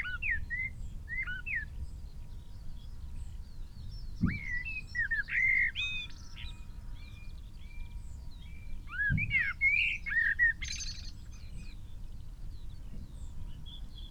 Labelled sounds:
Common Blackbird (Turdus merula)
- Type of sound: song